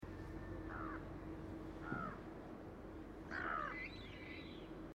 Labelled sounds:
Fan-tailed Raven (Corvus rhipidurus)
- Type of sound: call
- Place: Abha, Abha, Aseer Province, Saudi Arabia
- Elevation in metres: 2400
- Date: 2022-08-17 08:30